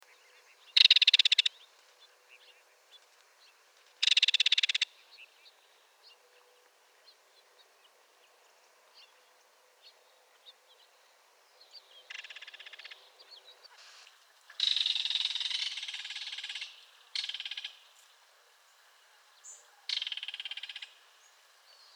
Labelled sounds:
Belted Kingfisher (Megaceryle alcyon)
- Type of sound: call
- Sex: male
- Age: adult
- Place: San Bernardino National Wildlife Refuge, Cochise County, Arizona, United States
- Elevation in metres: 1100
- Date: 2022-10-20 07:06
- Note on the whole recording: male calling in flight at start; interval shortened at 0:13 (after which perched a few meters above the water),1:52, 2:03